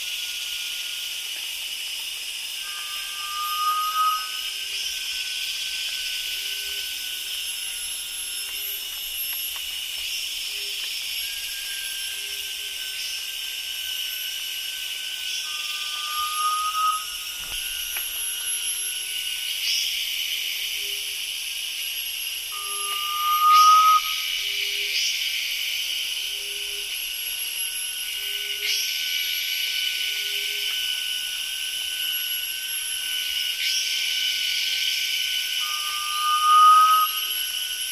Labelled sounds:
Garnet Pitta (Erythropitta granatina)
- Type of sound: song